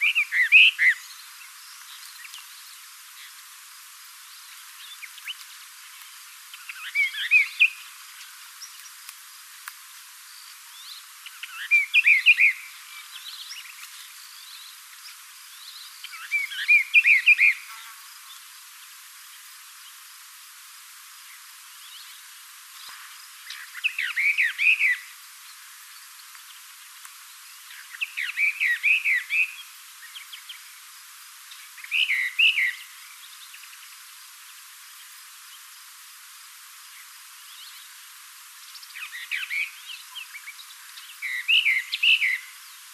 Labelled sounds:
Western Orphean Warbler (Curruca hortensis)
- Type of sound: song